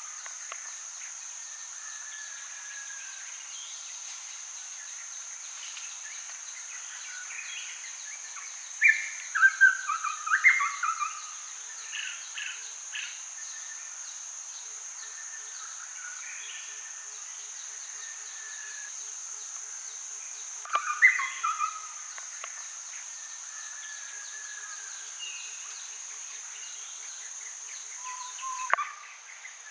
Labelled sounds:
Yellow-throated Nicator (Nicator vireo)
- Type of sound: call